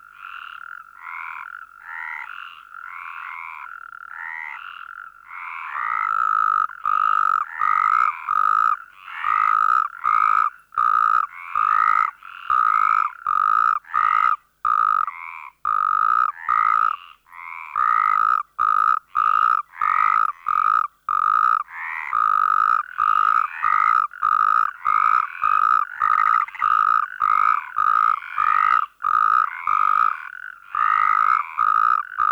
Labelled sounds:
Natterjack Toad (Epidalea calamita)
- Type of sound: advertisement call